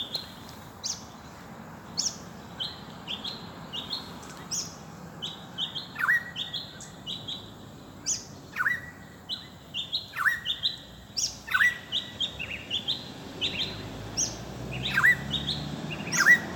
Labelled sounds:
White-throated Honeyeater (Melithreptus albogularis)
- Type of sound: dawn song